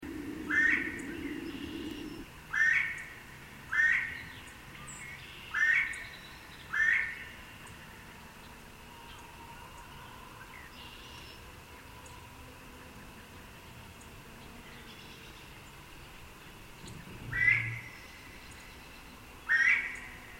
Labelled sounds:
Northern Bobwhite (Colinus virginianus)
- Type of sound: call
- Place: United States Caroline New York Nocturnal Flight Call Recording Station, United States
- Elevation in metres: 420
- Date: 2013-05-02 17:00
- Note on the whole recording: Unusual bird in upstate New York. Probably released